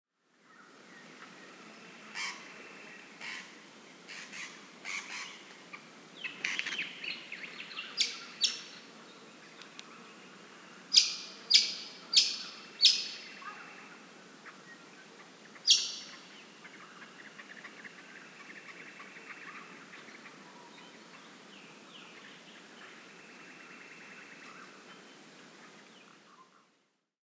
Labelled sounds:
White-plumed Honeyeater (Ptilotula penicillata)
- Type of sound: call
- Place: The Pilliga, New South Wales, Australia
- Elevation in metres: 320
- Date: 2020-06-27 07:30